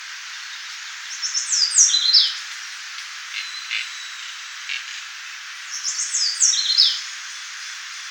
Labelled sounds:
American Yellow Warbler (Setophaga aestiva)
- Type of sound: song
- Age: adult
- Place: Costa del Este, near Panama City, Panama
- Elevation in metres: 0
- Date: 2020-05-12 07:57
- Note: "Mangrove Warbler" with red head